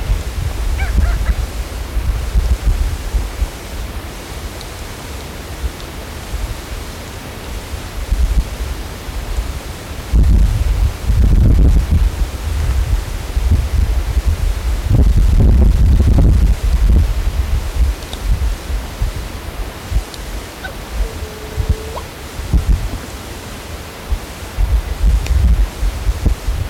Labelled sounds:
Hawaiian Petrel (Pterodroma sandwichensis)
- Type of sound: call